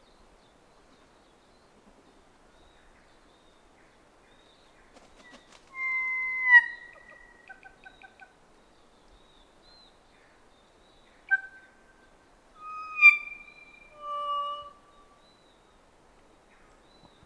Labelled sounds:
North Island Kokako (Callaeas wilsoni)